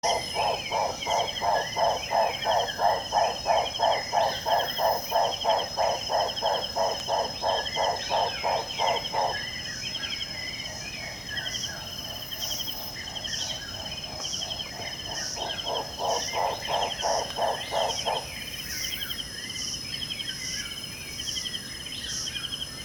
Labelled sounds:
Knysna Turaco (Tauraco corythaix)
- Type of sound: call, song
- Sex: male
- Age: adult
- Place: Dududu (near Emahlathini), Ugu District Municipality, KwaZulu-Natal, South Africa
- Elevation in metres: 240
- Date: 2023-01-21 06:30